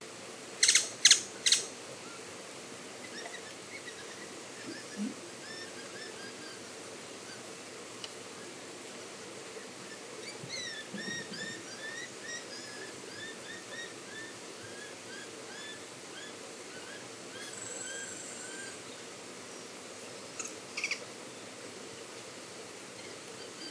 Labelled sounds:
Grey-hooded Attila (Attila rufus)
- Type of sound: call, song, subsong
- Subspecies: rufus
- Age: adult
- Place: Rio Bonito de Baixo - Nova Friburgo - RJ, Brazil
- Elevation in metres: 800
- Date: 2021-10-15 06:40
- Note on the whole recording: Um casal construindo um ninho. Haviam acabado de chegar e um deles pousou em um galho à frente do ninho em construção e vocalizou. O ninho estava localizado em uma samambaia epífita a 2,5 metros do solo, na borda de uma capoeira, próximo a uma casa